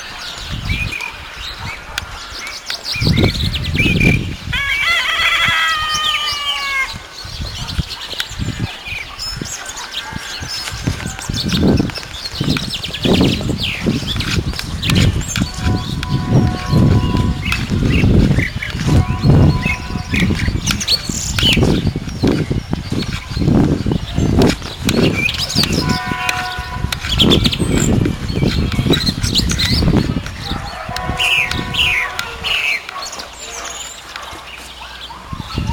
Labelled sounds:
Song Thrush (Turdus philomelos)
- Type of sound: song